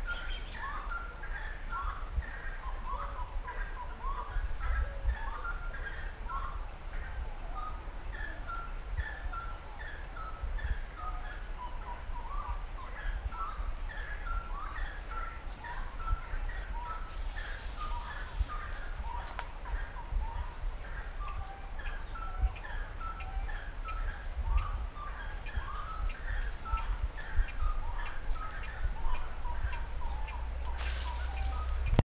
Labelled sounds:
Grey-cowled Wood Rail (Aramides cajaneus)
- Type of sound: call